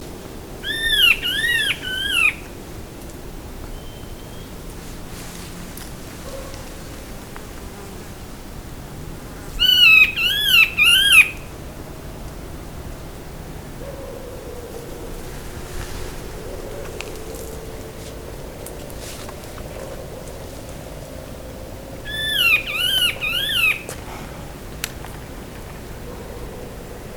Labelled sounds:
Rufous-browed Peppershrike (Cyclarhis gujanensis)
- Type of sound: call
- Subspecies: insularis
- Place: Cozumel Island, Mexico
- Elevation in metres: 10
- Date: 2013-12-01 08:40
- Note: In respone to whistled imitation